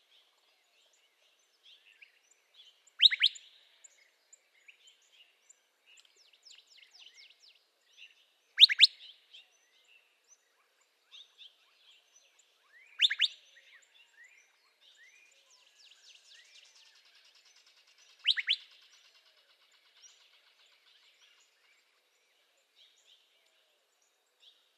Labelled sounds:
Curve-billed Thrasher (Toxostoma curvirostre)
- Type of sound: call